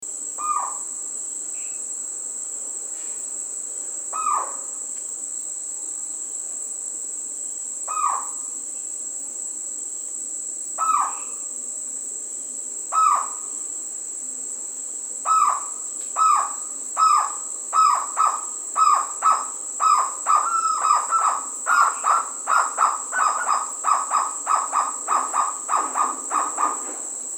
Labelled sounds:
Jungle Owlet (Glaucidium radiatum)
- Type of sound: call, song
- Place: Aldona, North Goa, Goa, India
- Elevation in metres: 0
- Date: 2012-09-22 19:00